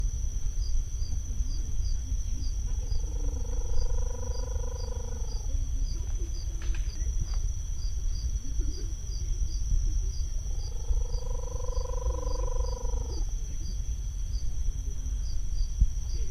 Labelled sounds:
West Peruvian Screech Owl (Megascops roboratus)
- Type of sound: song
- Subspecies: pacificus
- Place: Quebrada Limon, Lambayeque, Peru
- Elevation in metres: 650
- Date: 2006-09-15 21:00
- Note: My first recording ever!